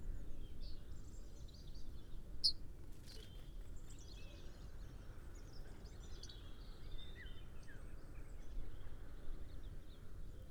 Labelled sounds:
Yellowhammer (Emberiza citrinella)
- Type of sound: call
- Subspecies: citrinella
- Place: Ryedale District (near Helperthorpe), North Yorkshire, England, United Kingdom
- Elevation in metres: 80
- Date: 2024-01-28 07:45